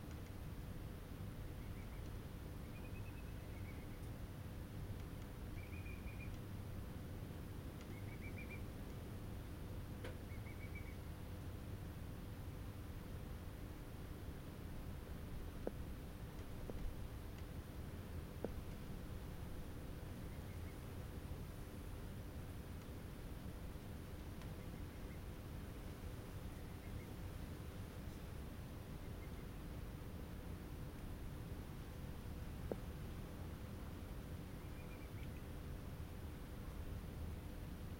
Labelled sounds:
Eurasian Whimbrel (Numenius phaeopus)
- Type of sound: nocturnal flight call
- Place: Kleve (near Weeze), Düsseldorf, Nordrhein-Westfalen, Germany
- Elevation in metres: 30
- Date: 2021-04-30 00:47